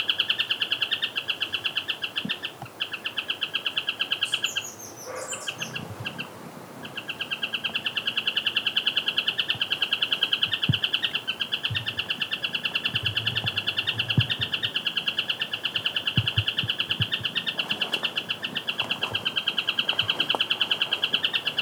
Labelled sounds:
Diademed Tapaculo (Scytalopus schulenbergi)
- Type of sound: song